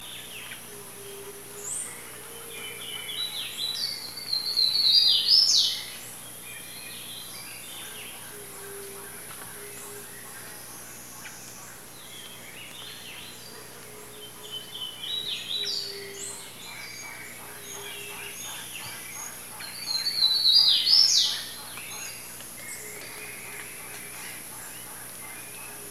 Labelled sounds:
Fan-tailed Warbler (Basileuterus lachrymosus)
- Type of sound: song
- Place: Rancho Cielito, Tamaulipas 100 -, Mexico
- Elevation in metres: 1000
- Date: 2000-06-03 16:00